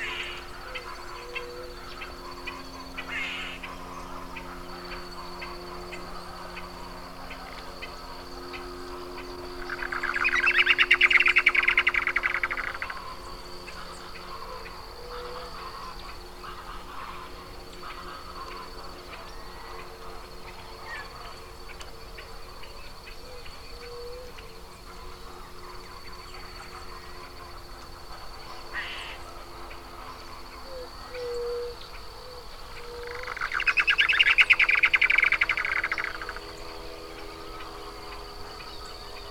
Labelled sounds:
Chotoy Spinetail (Schoeniophylax phryganophilus)
- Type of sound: song